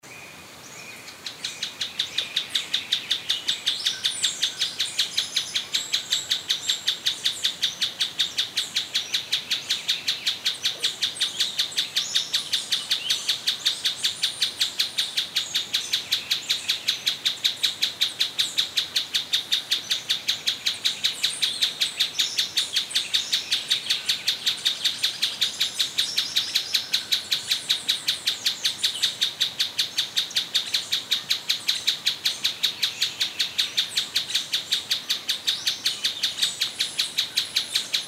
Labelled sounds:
Mouse-colored Tapaculo (Scytalopus speluncae)
- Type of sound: song
- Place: Alto Ribeira State Park (PETAR), São Paulo State, Brazil
- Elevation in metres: 550
- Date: 2012-11-07 08:00